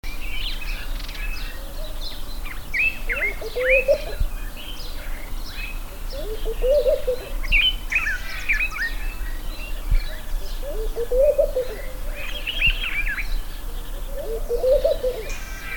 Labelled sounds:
Laughing Dove (Spilopelia senegalensis)
- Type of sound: song
- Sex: male
- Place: Kalahari Anib Lodge area, Namibia
- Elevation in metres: 1208
- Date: 2013-10-27 07:26
- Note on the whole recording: Slight filtering because of car traffic in bg. General area arid semi-desert with scattered acacia shrub